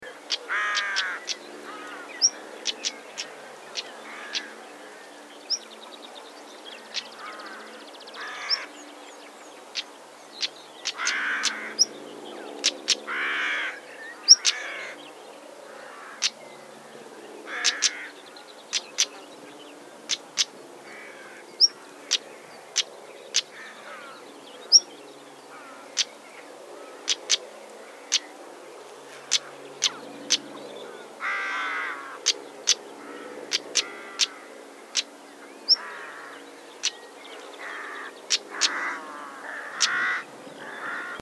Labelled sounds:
European Stonechat (Saxicola rubicola)
- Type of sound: call
- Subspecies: hibernans
- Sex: male
- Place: Martin Down NR, New Forest District, Hampshire, England, United Kingdom
- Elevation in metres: 140
- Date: 2016-06-18 13:51
- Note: Same individual as XC324247